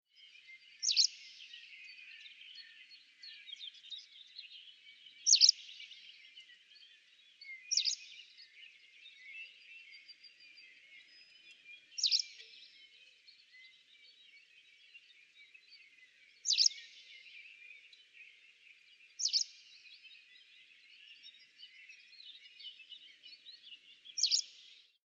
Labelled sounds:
White Wagtail (Motacilla alba)
- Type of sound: call
- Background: (Achtergrond: Tjiftjaf)
- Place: Waharday, Luxembourg, Belgium
- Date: 2007-05-13 09:35